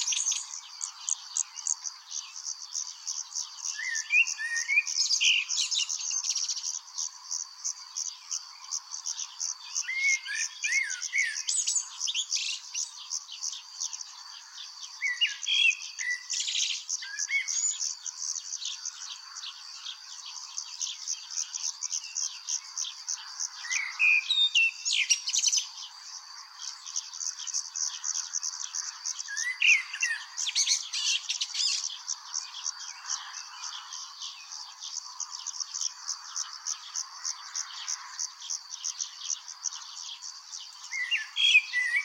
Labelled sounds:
Common Blackbird (Turdus merula)